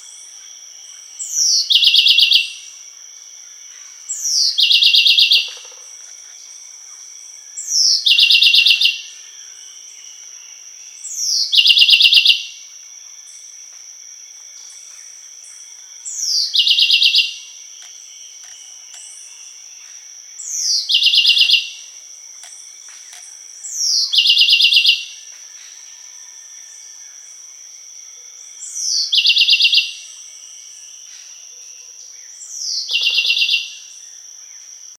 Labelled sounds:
White-breasted Wood Wren (Henicorhina leucosticta)
- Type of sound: song